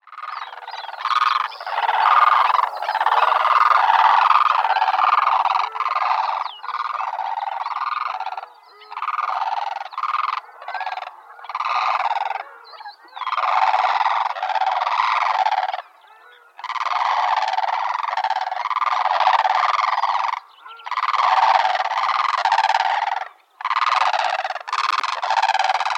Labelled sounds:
Blue Crane (Grus paradisea)
- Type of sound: flight call
- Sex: female, male
- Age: adult
- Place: Emthanjeni Local Municipality, Bo-Karoo, Northern Cape, South Africa
- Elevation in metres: 1300
- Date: 2020-10-16 06:30
- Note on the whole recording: Large flock leaving their roosting place early in the morning. Flying overhead and away